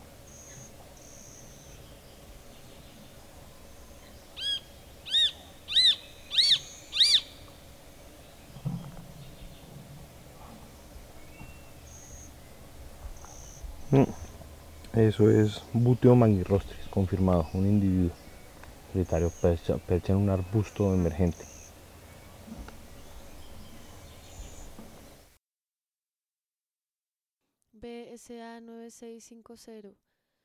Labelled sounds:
Roadside Hawk (Rupornis magnirostris)
- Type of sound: song